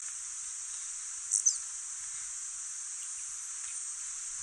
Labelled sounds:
Costa's Hummingbird (Calypte costae)
- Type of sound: call
- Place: Anza-Borrego desert, CA, United States
- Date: 2007-02-20 07:40
- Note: ID certainty 100%. (Archiv. tape 500 side A track 465 seq. A)